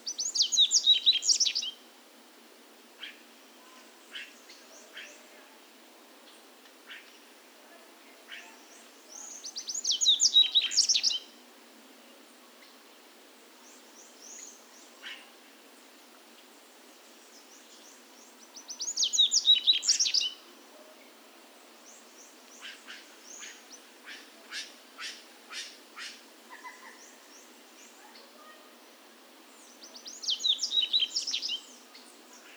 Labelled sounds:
Double-collared Seedeater (Sporophila caerulescens)
- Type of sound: song